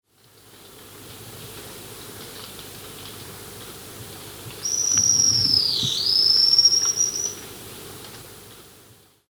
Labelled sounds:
Rufous-headed Pygmy Tyrant (Pseudotriccus ruficeps)
- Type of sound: song
- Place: Napo: 'Cabañas San Isidro', 1-2 km SW Cosanga, Ecuador
- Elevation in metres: 2100
- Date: 1996-10-16 15:15